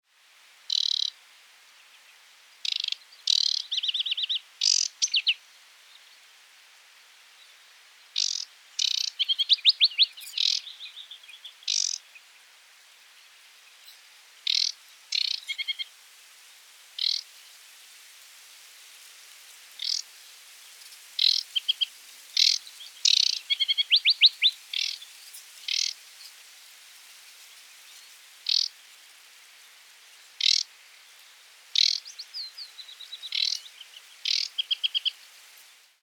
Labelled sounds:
Aquatic Warbler (Acrocephalus paludicola)
- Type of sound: song
- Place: Biebrza, Bagno Ławki (Ławki Swamp), Lower Biebrza Basin, Długa Luka, Poland
- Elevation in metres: 100
- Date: 2019-05-17